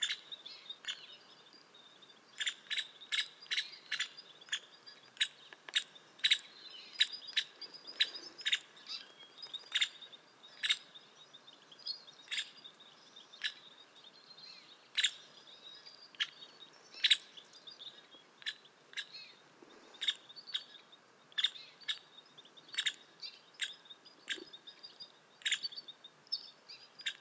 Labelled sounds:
Nuttall's Woodpecker (Dryobates nuttallii)
- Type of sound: call